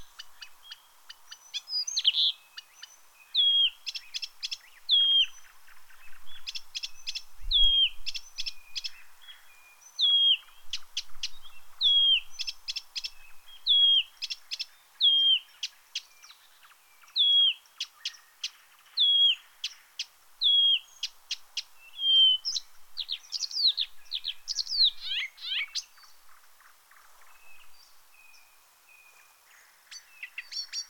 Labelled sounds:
Blyth's Reed Warbler (Acrocephalus dumetorum)